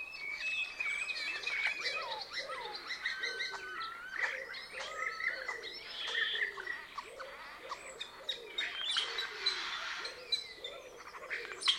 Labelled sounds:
Common Starling (Sturnus vulgaris)
- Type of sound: song